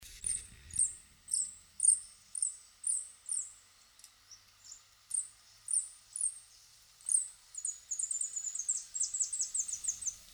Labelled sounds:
Lemon-rumped Warbler (Phylloscopus chloronotus)
- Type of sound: call, song
- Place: Reshi, Darjeeling, Sikkim, India
- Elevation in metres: 1200
- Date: 2019-04-16 10:30